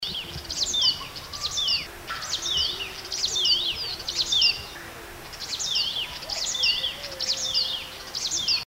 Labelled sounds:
Chubb's Cisticola (Cisticola chubbi)
- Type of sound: song
- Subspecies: discolor
- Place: Njotin agricultural fields 1, Njotin, Cameroon
- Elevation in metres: 2300
- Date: 2012-04-05
- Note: duetting pair in a yard in the village